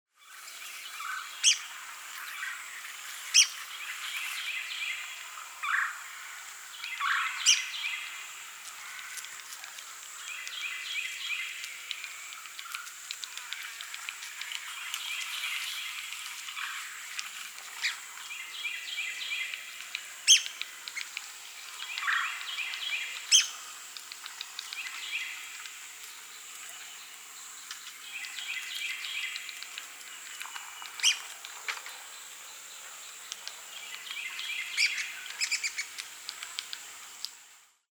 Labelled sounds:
Red-cockaded Woodpecker (Leuconotopicus borealis)
- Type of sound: call
- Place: Three Lakes WMA, Kenansville, Osceola, Florida, United States
- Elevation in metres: 20
- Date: 2014-06-16 09:41